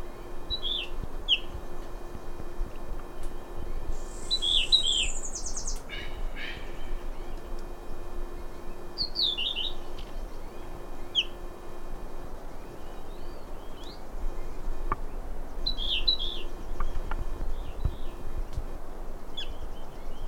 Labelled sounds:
Firethroat (Calliope pectardens)